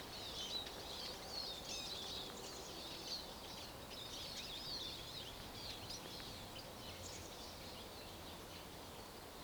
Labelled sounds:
Eurasian Siskin (Spinus spinus)
- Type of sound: flight call
- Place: Naturpark Stromberg-Heuchelberg, Baden-Württemberg, Germany
- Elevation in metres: 300
- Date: 2017-02-04 12:25
- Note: A flock of Siskins in low flight over mixed forest